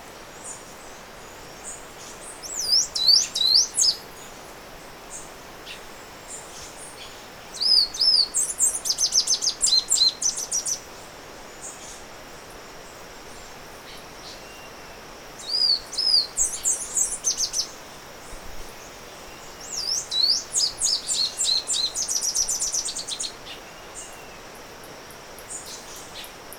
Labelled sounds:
Tricolored Brushfinch (Atlapetes tricolor)
- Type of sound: song